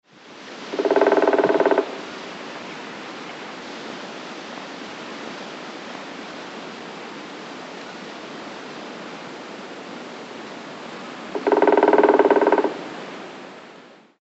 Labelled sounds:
Lineated Woodpecker (Dryocopus lineatus)
- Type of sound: song
- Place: PP Urugua-i, Misiones, Argentina
- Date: 1996-08-18